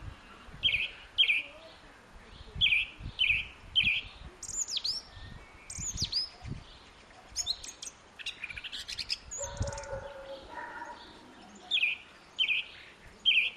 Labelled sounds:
Song Thrush (Turdus philomelos)
- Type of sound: song